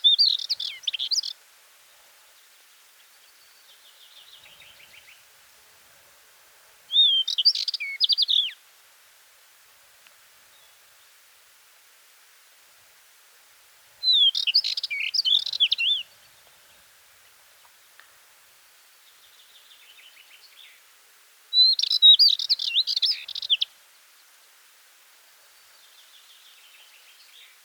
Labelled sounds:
Spectacled Warbler (Curruca conspicillata)
- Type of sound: song